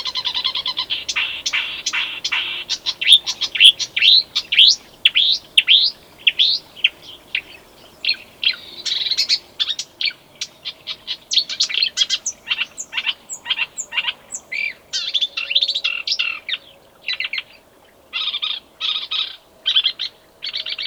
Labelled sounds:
Marsh Warbler (Acrocephalus palustris)
- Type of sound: song